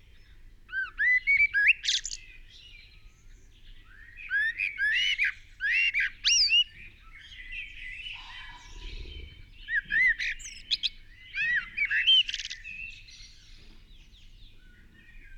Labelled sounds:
Common Blackbird (Turdus merula)
- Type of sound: song